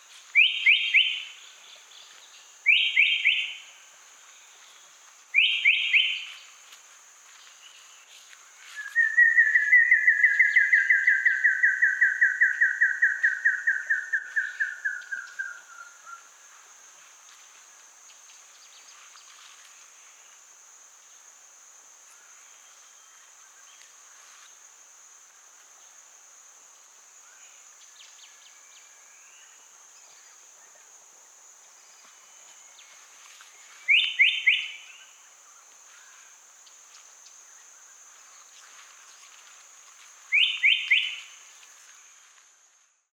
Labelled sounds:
Dusky Long-tailed Cuckoo (Cercococcyx mechowi)